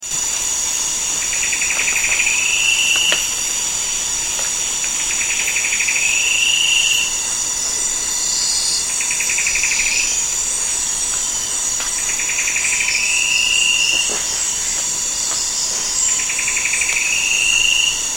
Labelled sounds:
Rufous-fronted Tailorbird (Orthotomus frontalis)
- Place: PICOP, Bislig, Mindanao, Philippines
- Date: 2009-05-06 07:00